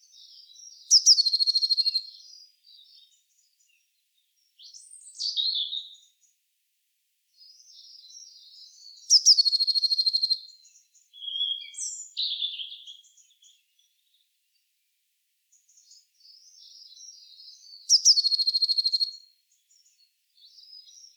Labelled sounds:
Eurasian Blue Tit (Cyanistes caeruleus)
- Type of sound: song